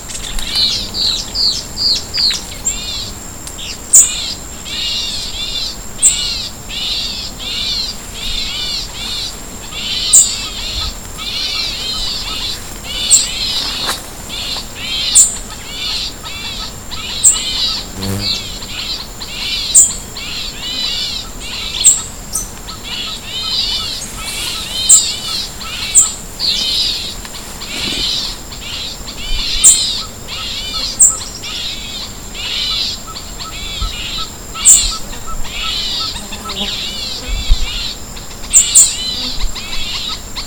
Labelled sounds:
Ferruginous Pygmy Owl (Glaucidium brasilianum)
- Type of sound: song